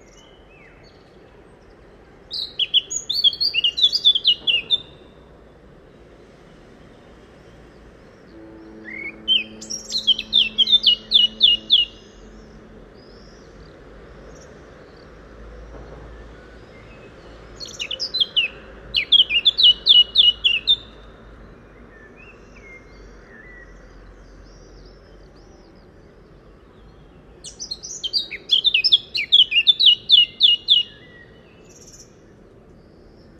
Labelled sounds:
Eurasian Blackcap (Sylvia atricapilla)
- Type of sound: song